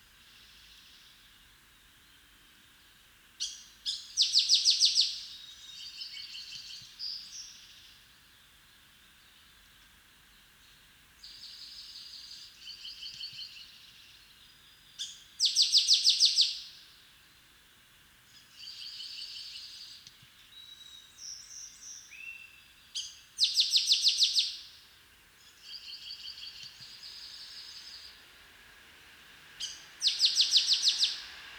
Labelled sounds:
Canyon Towhee (Melozone fusca)
- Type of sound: song